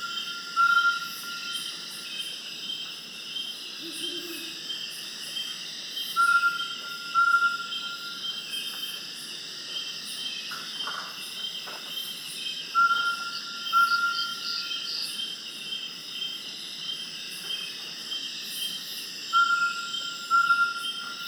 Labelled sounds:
Mountain Scops Owl (Otus spilocephalus)
- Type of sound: song